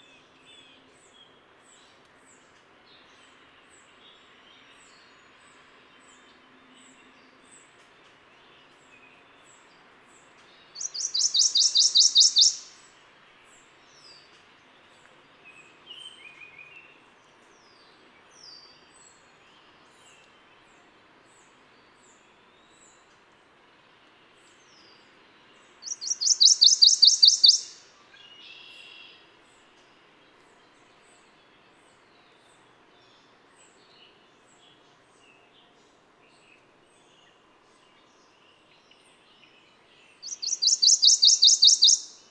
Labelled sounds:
Prothonotary Warbler (Protonotaria citrea)